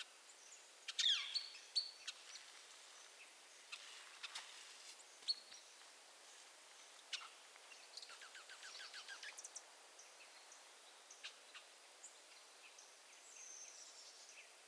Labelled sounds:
Pygmy Nuthatch (Sitta pygmaea)
- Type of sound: call